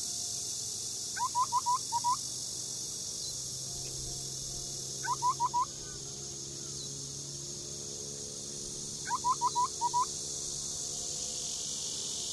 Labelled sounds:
Taiwan Scimitar Babbler (Pomatorhinus musicus)
- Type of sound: song